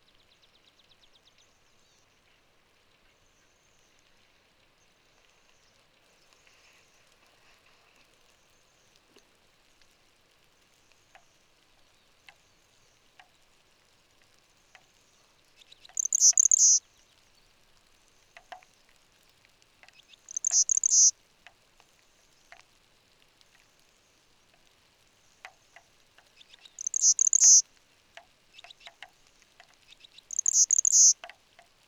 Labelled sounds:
West Himalayan Bush Warbler (Locustella kashmirensis)
- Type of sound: song